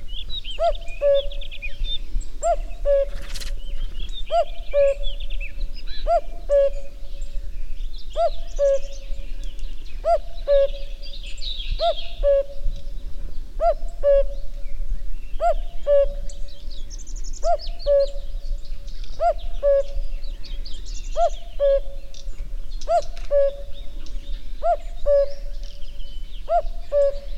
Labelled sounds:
Common Cuckoo (Cuculus canorus)
- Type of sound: song